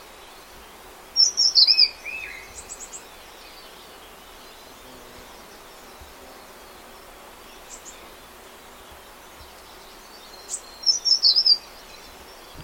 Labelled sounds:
Chestnut-headed Tesia (Cettia castaneocoronata)
- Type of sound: song
- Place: Longcanggou, Yingjing, Sichuan, China
- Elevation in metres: 1800
- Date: 2015-06-10 14:30